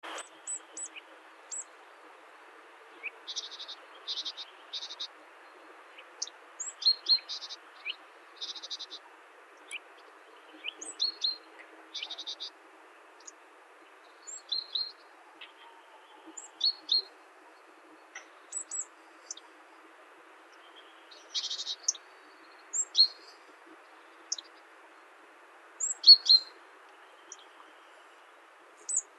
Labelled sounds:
Great Tit (Parus major)
- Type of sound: call
- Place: East of AWO-Wohnheim, Haunstetten Ost - & here Augsburger Stadtwald, Germany
- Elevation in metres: 500
- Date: 2018-01-11 10:30